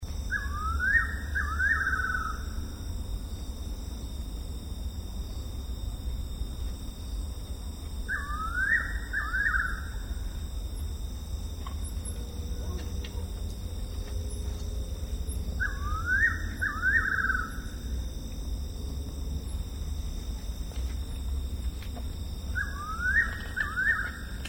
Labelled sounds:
Fiery-necked Nightjar (Caprimulgus pectoralis)
- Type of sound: song
- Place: Hoedspruit, South Africa
- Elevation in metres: 520
- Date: 2009-09-17 05:00